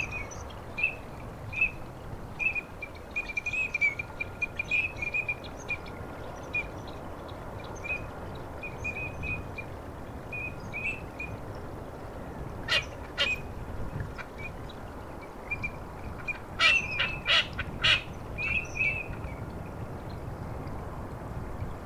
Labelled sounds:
Eurasian Teal (Anas crecca)
- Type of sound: call